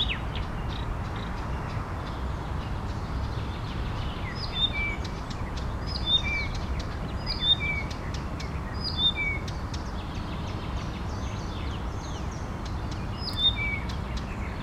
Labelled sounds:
Blyth's Reed Warbler (Acrocephalus dumetorum)
- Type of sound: song